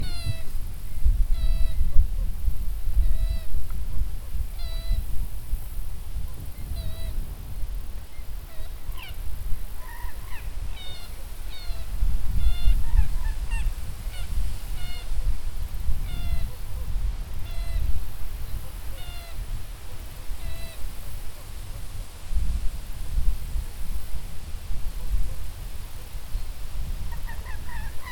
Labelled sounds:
Common Gallinule (Gallinula galeata)
- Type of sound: alarm call, call
- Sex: female, male
- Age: adult
- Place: Bainbridge, Decatur County, Georgia, United States
- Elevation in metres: 30
- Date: 2020-10-10 16:30
- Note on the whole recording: Three Common Gallinules, two males one female, wading in the river water neer some reedy grass. Alarm call begin when they spot an alligator in between the three of them